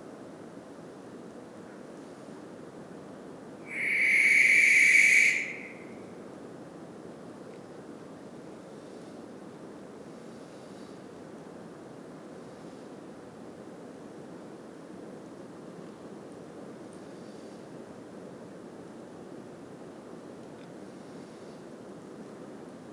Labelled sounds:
Western Barn Owl (Tyto alba)